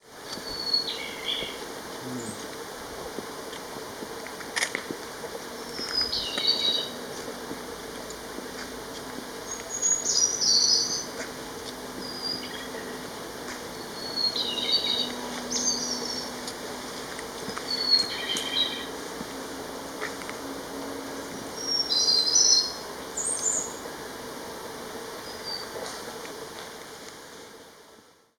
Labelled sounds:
Black-billed Nightingale-Thrush (Catharus gracilirostris)
- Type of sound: song
- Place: Calle San Gerardo, Provincia de Cartago, Costa Rica
- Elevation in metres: 3000
- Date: 2018-11-03 14:36